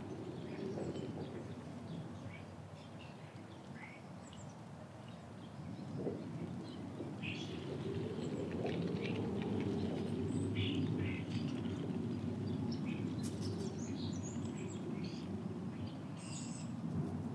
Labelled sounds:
Common Starling (Sturnus vulgaris)